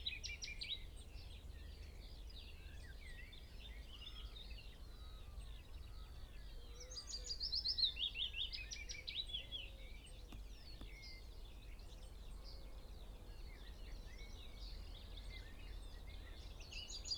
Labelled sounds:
Willow Warbler (Phylloscopus trochilus)
- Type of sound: song